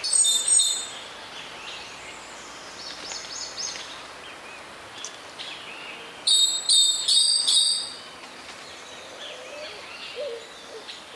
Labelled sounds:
Blacksmith Thrush (Turdus subalaris)
- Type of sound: song